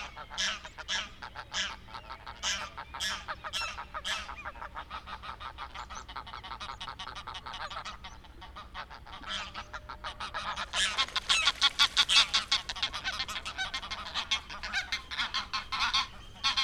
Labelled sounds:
Greylag Goose (Anser anser)